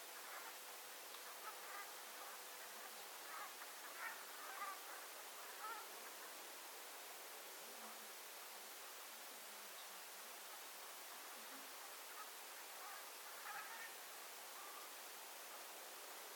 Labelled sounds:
Brant Goose (Branta bernicla)
- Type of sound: nocturnal flight call